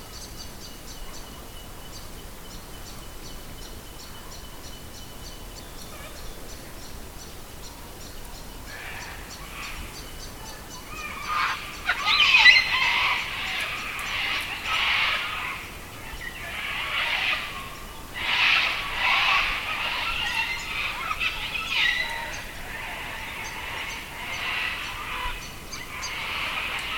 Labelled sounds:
Sulphur-crested Cockatoo (Cacatua galerita)
- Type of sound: call